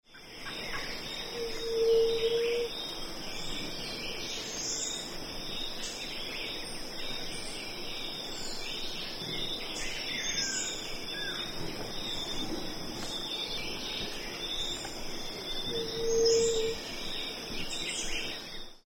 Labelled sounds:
White-tipped Dove (Leptotila verreauxi)
- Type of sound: song
- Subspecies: fulviventris
- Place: los tarrales, Guatemala
- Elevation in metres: 800
- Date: 2010-04-19 06:00